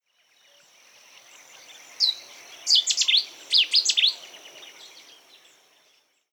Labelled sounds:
Cetti's Warbler (Cettia cetti)
- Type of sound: song
- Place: Arles, Bouches-du-Rhône, Provence-Alpes-Côte d'Azur, France
- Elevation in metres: 0
- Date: 2020-06-03 07:30